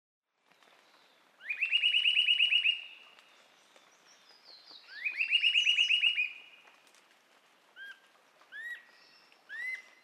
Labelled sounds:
Grey-hooded Attila (Attila rufus)
- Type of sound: song
- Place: Fazenda montes claros, Sao Jose dos Campos, state of Sao Paulo, Brazil
- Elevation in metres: 700
- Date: 2013-07-07 07:30